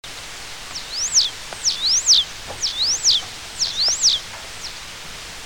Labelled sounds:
Band-tailed Sierra Finch (Porphyrospiza alaudina)
- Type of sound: song
- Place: Chuquisaca: N. of Tarabuco, Bolivia
- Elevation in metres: 3300
- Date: 1995-03-22